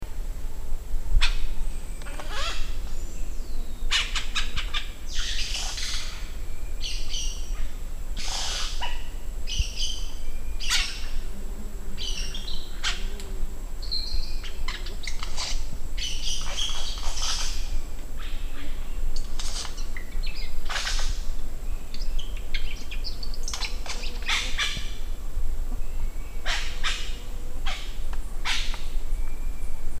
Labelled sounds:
Yellow-rumped Cacique (Cacicus cela)
- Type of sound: call
- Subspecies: cela
- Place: Fazenda Santa Rita, Juruena, Mato Grosso, Brazil
- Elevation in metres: 260
- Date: 2012-01-21 12:27